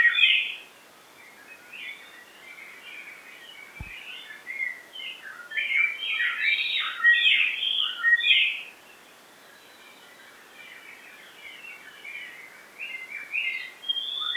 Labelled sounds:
White-browed Robin-Chat (Cossypha heuglini)
- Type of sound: call